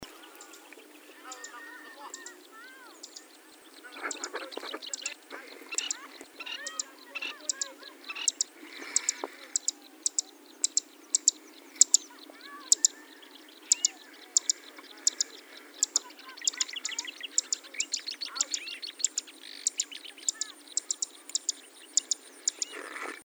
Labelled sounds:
Zitting Cisticola (Cisticola juncidis)
- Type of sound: flight call, song
- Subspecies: tinnabulans
- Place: Phnom Krom Marsh, nr Siem Reap, Cambodia
- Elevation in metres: 10
- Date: 2013-03-13 06:50
- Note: This individual was doing a display flight that consisted of flying over its (presumed) territory in an undulatory manner, going first to one end, then back to another etc. The very begginning of the call, a series of introductory notes made as it first starts, is misssing [but present on some of my other recordings of this species at this site]. Same individual as on XC128059